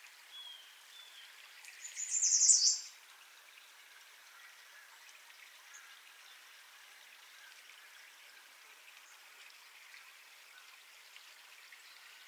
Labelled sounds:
American Yellow Warbler (Setophaga aestiva)